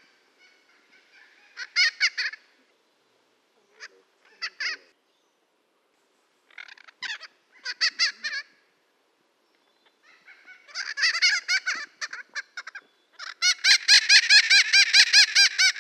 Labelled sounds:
Thick-billed Parrot (Rhynchopsitta pachyrhyncha)
- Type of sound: call